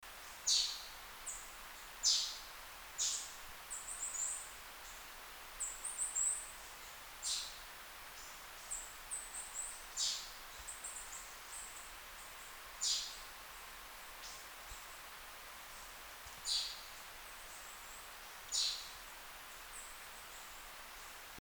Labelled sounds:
Brown Tanager (Orchesticus abeillei)
- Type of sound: song
- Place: Agrião, Parque Nacional da Serra do Itajaí, Presidente Nereu, Santa Catarina, Brazil
- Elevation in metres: 500
- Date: 2009-07-16